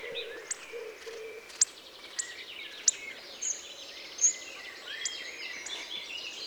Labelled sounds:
Hawfinch (Coccothraustes coccothraustes)
- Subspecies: coccothraustes